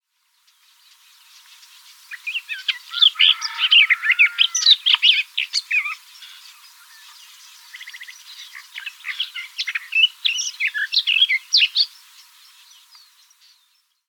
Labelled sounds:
Common Whitethroat (Curruca communis)
- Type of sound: song
- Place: City of Matlosana (near Dominion Reefs), Southern DC, North West, South Africa
- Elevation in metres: 1400
- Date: 2021-02-27 07:00
- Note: Calling from thick bush. Also warning call in background